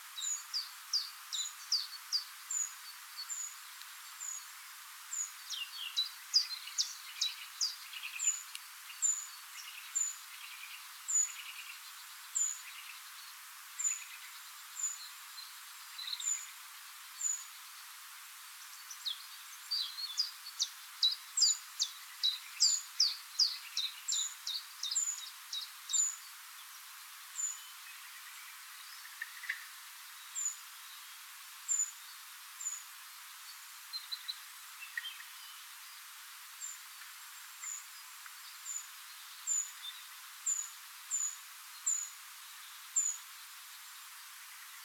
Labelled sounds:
European Robin (Erithacus rubecula)